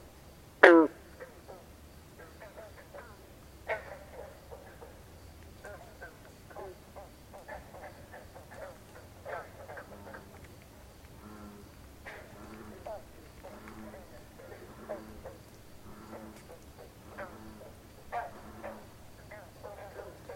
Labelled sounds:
Bronze Frog (Aquarana clamitans)
- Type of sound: advertisement call